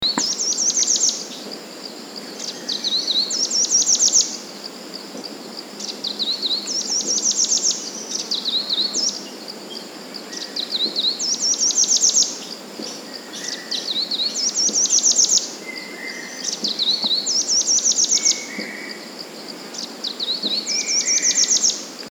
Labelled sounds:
Grey-breasted Prinia (Prinia hodgsonii)
- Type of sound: song
- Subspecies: rufula
- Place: Mishmi, nr Chidu (km10-12), Arunachal Pradesh, India
- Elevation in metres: 650
- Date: 2013-04-12 14:22
- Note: The bird was only seen very badly, singing from the top of tall bamboo